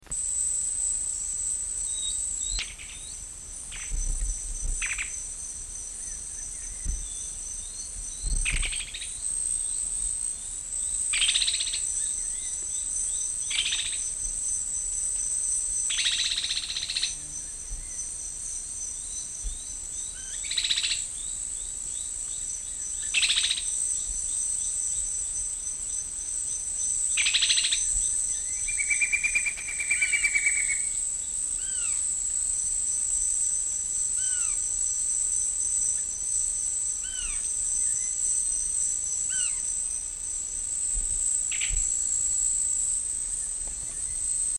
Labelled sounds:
Tapajos Fire-eye (Pyriglena similis)
- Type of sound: call
- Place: Cristalino Jungle Lodge, MT, Brazil
- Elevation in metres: 240
- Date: 2004-05-08
- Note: Previously published on AVoCet as AV10159. Certainty: 100%. ID determined by: seen. GPS: Google Earth. several types